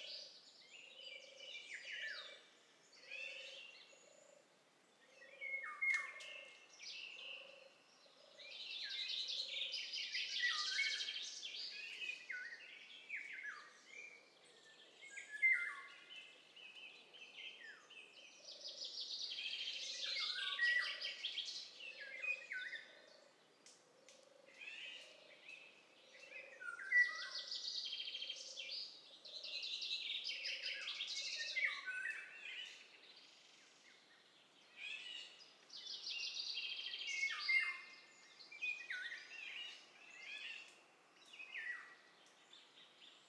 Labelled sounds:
Eurasian Golden Oriole (Oriolus oriolus)
- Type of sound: song